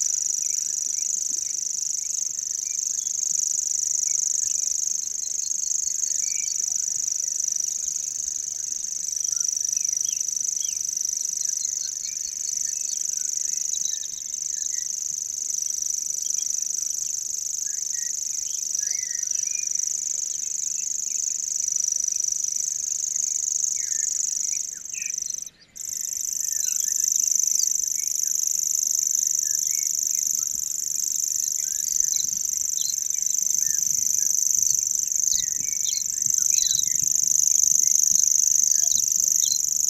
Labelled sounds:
Common Grasshopper Warbler (Locustella naevia)
- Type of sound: song